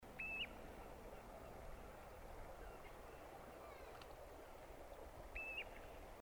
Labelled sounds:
Common Ringed Plover (Charadrius hiaticula)
- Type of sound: call
- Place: City of Canterbury (near Canterbury), Kent, England, United Kingdom
- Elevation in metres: 0
- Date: 2014-11-04 14:30